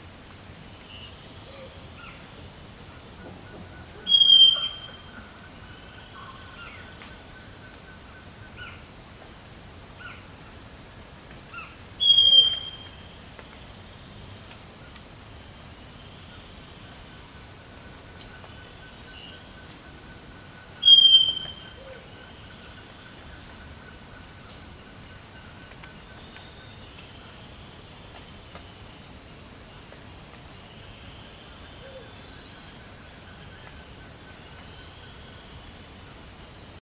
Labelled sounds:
Southern Nightingale-Wren (Microcerculus marginatus)
- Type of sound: song